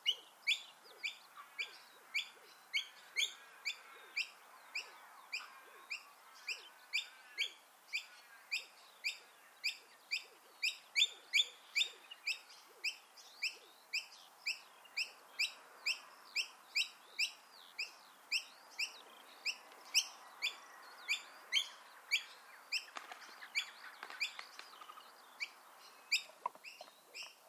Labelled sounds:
Noisy Miner (Manorina melanocephala)
- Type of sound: call